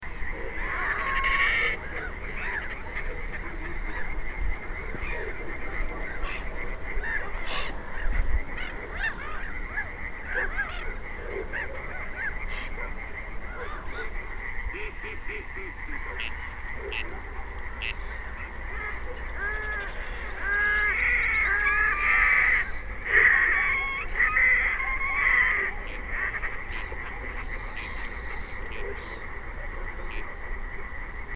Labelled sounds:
Red-necked Grebe (Podiceps grisegena)
- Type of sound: call
- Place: Nadrybie Lake after landslides in the mine called Baltic, Poland
- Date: 2011-04-04 11:00